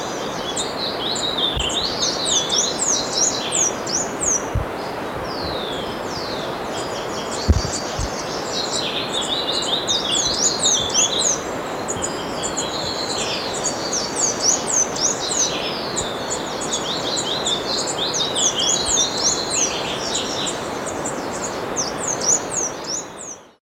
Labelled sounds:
Capped Conebill (Conirostrum albifrons)
- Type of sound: song